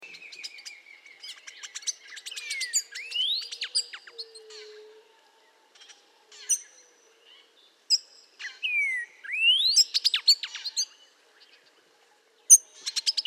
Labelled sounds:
Cinnamon-bellied Saltator (Saltator grandis)
- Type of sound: duet
- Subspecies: vigorsii
- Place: Copala, Concordia, Sinaloa, Mexico
- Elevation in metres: 500
- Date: 2019-04-22 18:23
- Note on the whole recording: duet of whistle song (I think the male) and high tinkling chatter song (the female)